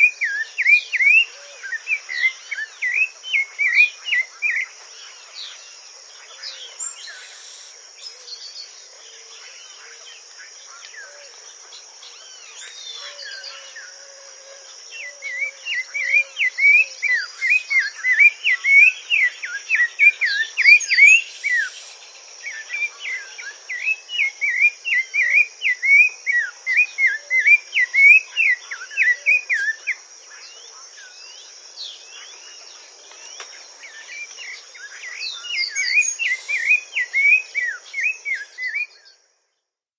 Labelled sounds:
Rufous-bellied Thrush (Turdus rufiventris)
- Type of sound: song